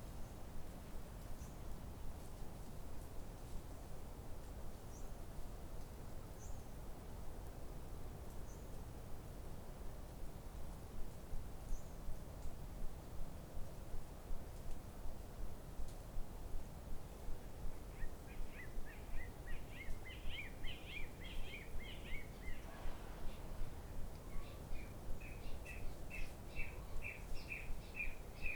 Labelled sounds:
Chatham Snipe (Coenocorypha pusilla)